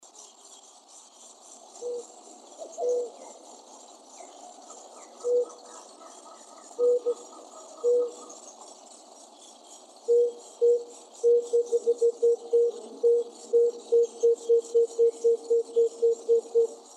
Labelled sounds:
Tambourine Dove (Turtur tympanistria)
- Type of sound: Call
- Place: Amani Mountain Reserve, Tanga, Tanzania
- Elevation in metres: 1500
- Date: 2011-11-05 18:17
- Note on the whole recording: Bird unseen singing from thick foliage. People talking and making noise nearby